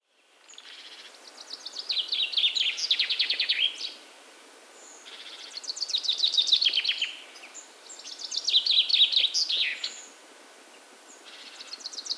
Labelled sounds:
Common Chaffinch (Fringilla coelebs)
- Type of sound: call, song
- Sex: male
- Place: Ruotila, Kouvola, Kymenlaakso, Finland
- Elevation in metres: 40
- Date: 2017-04-15 06:56